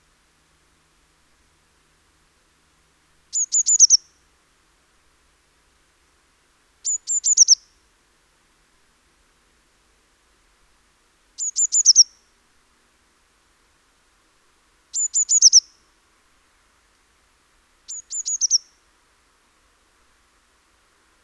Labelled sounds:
Eurasian Blue Tit (Cyanistes caeruleus)
- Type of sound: song